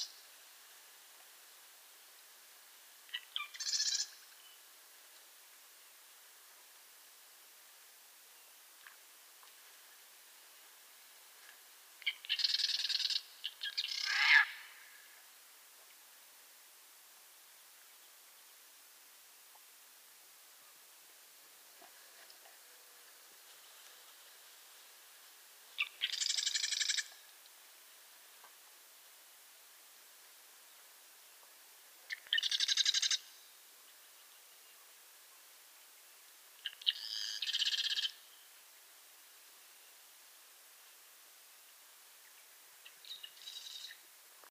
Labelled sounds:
Marsh Wren (Cistothorus palustris)
- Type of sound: song